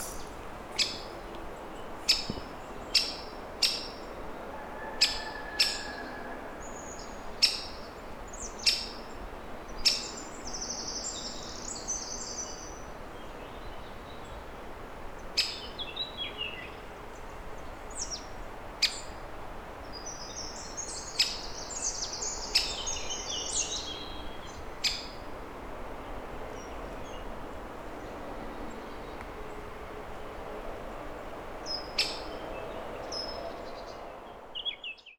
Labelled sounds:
Great Spotted Woodpecker (Dendrocopos major)
- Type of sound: call
- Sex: male
- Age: adult
- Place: Arrondissement de Saint-Gaudens (near Aspet), Haute-Garonne, Occitanie, France
- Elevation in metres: 440
- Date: 2023-07-26 08:00